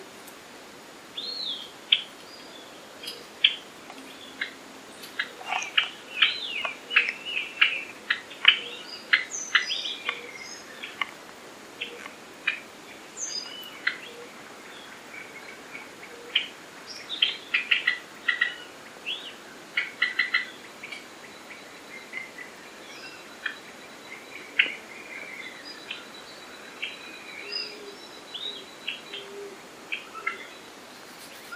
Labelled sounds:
Rusty-fronted Tody-Flycatcher (Poecilotriccus latirostris)
- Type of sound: call, song
- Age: adult
- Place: Taquaral de Goiás, Taquaral de Goiás, Goiás, Brazil
- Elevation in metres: 750
- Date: 2022-06-26 8:13